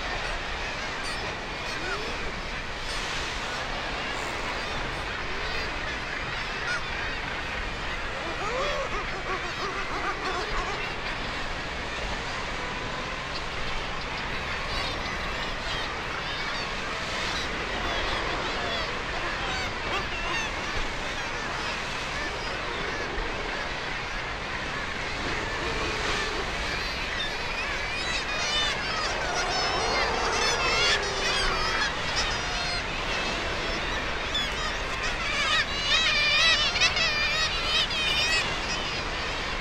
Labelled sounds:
Black-legged Kittiwake (Rissa tridactyla)